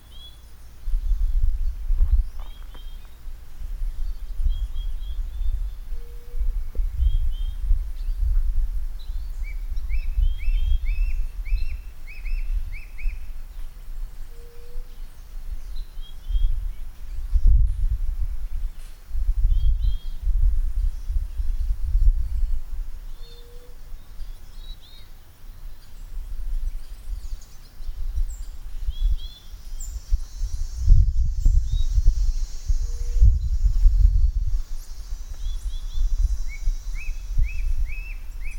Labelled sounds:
Ornate Hawk-Eagle (Spizaetus ornatus)
- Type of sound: song